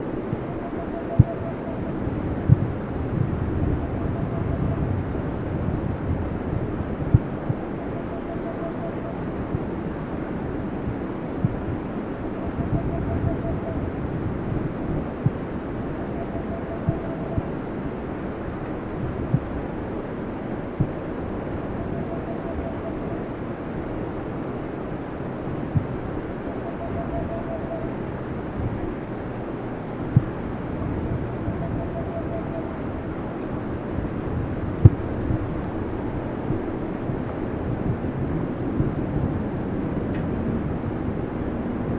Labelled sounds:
Whiskered Screech Owl (Megascops trichopsis)
- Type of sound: song
- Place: Miller Canyon, AZ, United States
- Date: 2007-02-17 18:35
- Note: ID certainty 70%. (Archiv. tape 500 side A track 304 seq. A)